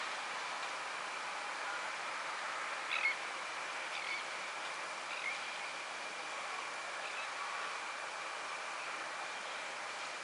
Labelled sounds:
Sandwich Tern (Thalasseus sandvicensis)
- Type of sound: nocturnal flight call
- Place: Premià de Mar, Spain
- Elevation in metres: 0
- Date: 2022-06-25 01:30